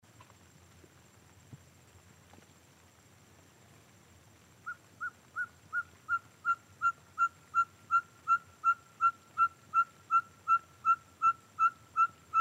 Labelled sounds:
Ferruginous Pygmy Owl (Glaucidium brasilianum)
- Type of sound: song
- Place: Ferreira Gomes, Amapá, Brazil
- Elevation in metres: 70
- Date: 2017-06-23 09:00